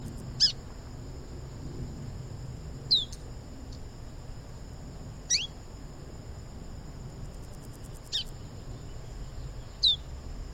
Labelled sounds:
Cinnamon-rumped Seedeater (Sporophila torqueola)
- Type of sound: call
- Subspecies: torqueola
- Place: Presa de los carros, Cayehuacán, Axochiapan, Morelos, Mexico
- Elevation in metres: 1100
- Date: 2016-07-13 18:00